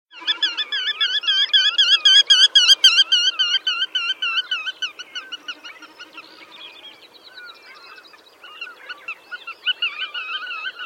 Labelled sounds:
Black-tailed Godwit (Limosa limosa)
- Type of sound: song
- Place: Segerstads fyr, Öland, Sweden
- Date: 2009-04-24